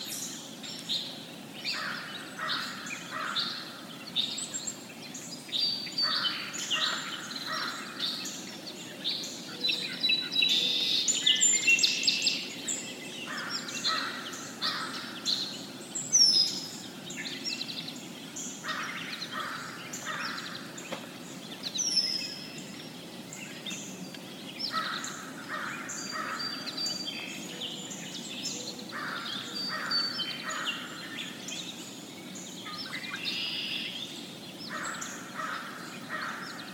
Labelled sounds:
Song Sparrow (Melospiza melodia)
- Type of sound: song